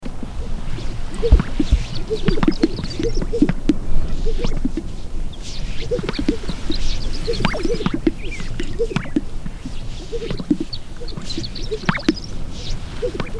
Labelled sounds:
Sage Grouse (Centrocercus urophasianus)
- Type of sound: song
- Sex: male
- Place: Grouse lek, Jackson County, Colorado, United States
- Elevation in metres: 2600
- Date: 2015-04-25 05:47